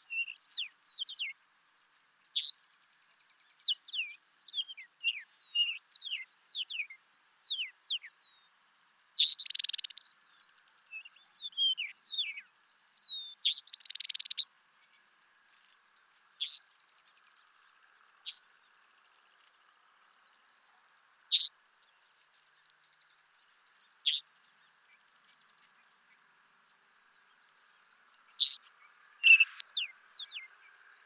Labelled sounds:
Eastern Meadowlark (Sturnella magna)